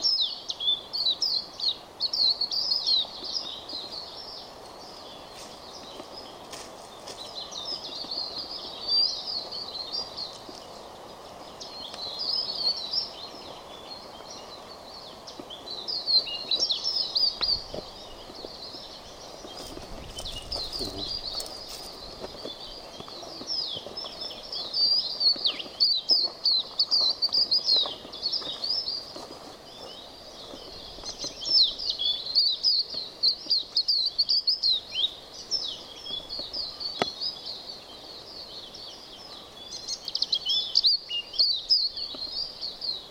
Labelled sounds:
Green-backed White-eye (Zosterops xanthochroa)
- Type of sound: flight call, song
- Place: Parc de les Les Grandes Fougeres, Farino, New Caledonia, France
- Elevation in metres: 460
- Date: 2016-10-24 14:30
- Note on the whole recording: Singing strongly by the road with another responding nearby